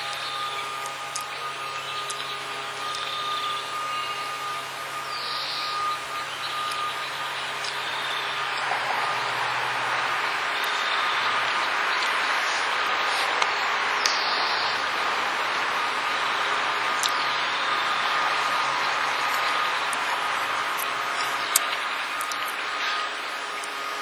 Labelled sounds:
European Greenfinch (Chloris chloris)